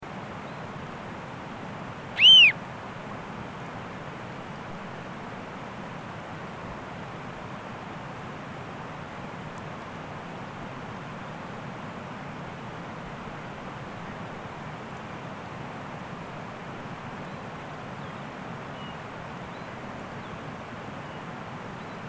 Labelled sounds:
Diademed Sandpiper-Plover (Phegornis mitchellii)
- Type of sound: call
- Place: Piedra Numerada, Santiago Province, Santiago Metropolitan Region, Chile
- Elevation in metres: 3390
- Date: 2012-12-29 21:00
- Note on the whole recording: a bird at 5 meters distance, two different kind of call: the first call is from the ground, and the two last calls are from the flying bird (same individual)